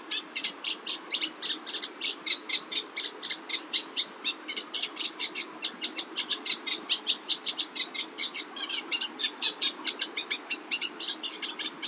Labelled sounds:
Eurasian Reed Warbler (Acrocephalus scirpaceus)
- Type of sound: song